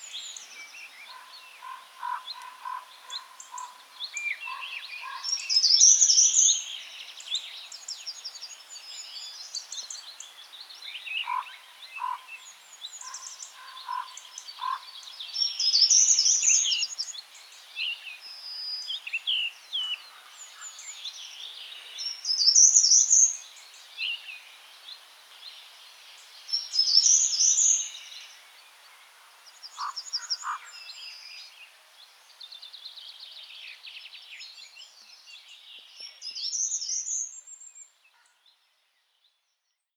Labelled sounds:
Short-toed Treecreeper (Certhia brachydactyla)
- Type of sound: song